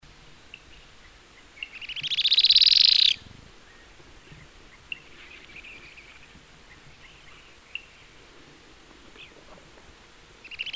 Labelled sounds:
Streak-backed Canastero (Asthenes wyatti)
- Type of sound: song
- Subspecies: azuay
- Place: Zamora-Chinchipe: near Bestión, Ecuador
- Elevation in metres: 3075
- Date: 1992-11-02